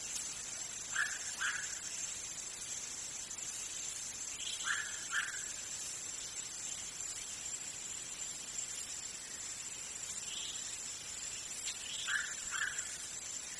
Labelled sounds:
Hooded Pitta (Pitta sordida)
- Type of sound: song
- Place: Gomantong Caves, Kinabatangan, Sabah, Borneo, Malaysia
- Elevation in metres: 30
- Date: 2015-04-12 16:30